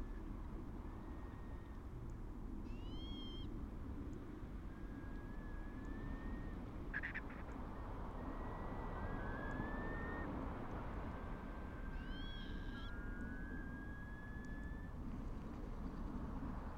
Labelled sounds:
Eurasian Whimbrel (Numenius phaeopus)
- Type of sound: call